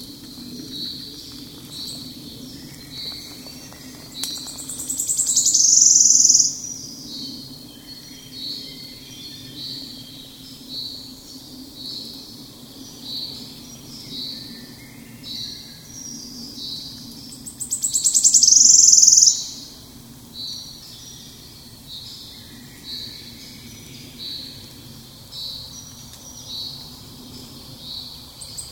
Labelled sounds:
Wood Warbler (Phylloscopus sibilatrix)
- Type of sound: song